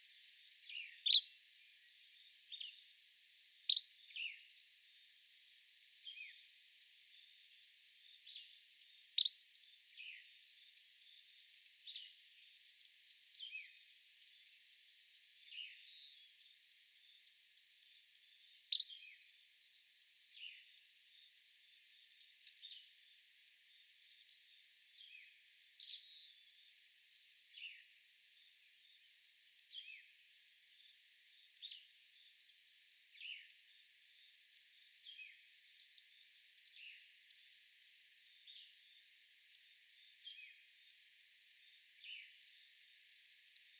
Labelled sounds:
Buff-breasted Flycatcher (Empidonax fulvifrons)